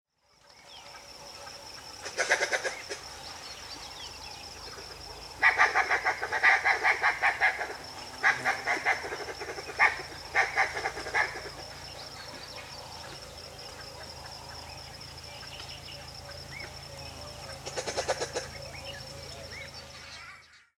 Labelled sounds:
Schalow's Turaco (Tauraco schalowi)
- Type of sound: call
- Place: Kafue National Park, Zambia
- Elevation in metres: 1100
- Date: 2023-08-26 07:30